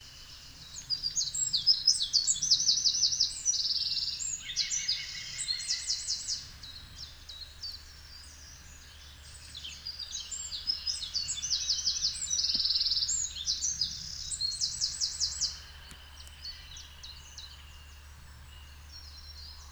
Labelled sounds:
Eurasian Wren (Troglodytes troglodytes)
- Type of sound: song
- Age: adult
- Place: Galez, Hautes-Pyrénées, Occitanie, France
- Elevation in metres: 460
- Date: 2020-04-06 05:36